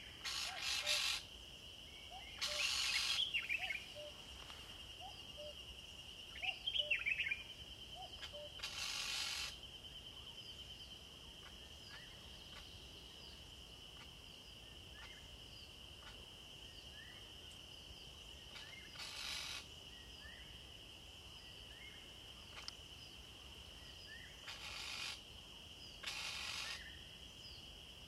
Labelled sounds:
Mountain Bamboo Partridge (Bambusicola fytchii)
- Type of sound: alarm call, call
- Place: Jiangjiazhai, Baoshan, Yunnan, China
- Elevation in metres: 1800
- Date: 2022-05-20 8:16
- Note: Perched on a tree